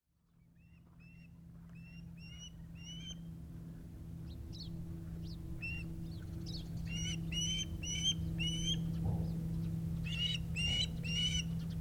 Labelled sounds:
Western Osprey (Pandion haliaetus)
- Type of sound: begging call, call
- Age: adult, juvenile
- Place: Bhalghelam Island, United Arab Emirates
- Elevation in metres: 0
- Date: 2021-04-03 11:00
- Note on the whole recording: Two juveniles calling from nest; very recently fledged and sometimes making short circle flights. Adult also present, responsible for stuttering series of rising notes at 0:32, 0:52 and 1:20